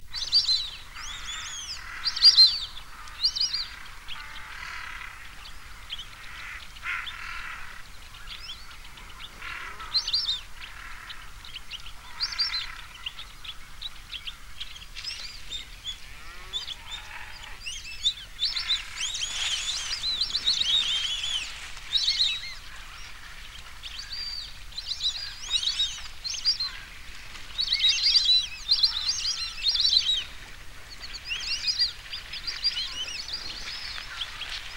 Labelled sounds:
White-faced Whistling Duck (Dendrocygna viduata)
- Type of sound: ID certainty 100%. (Archiv. tape 382 side A track 1 seq. A)